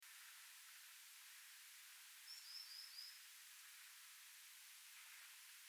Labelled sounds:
Common Sandpiper (Actitis hypoleucos)
- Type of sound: flight call, nocturnal flight call
- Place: Otegem, Belgium
- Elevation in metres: 30
- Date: 2023-08-18 00:38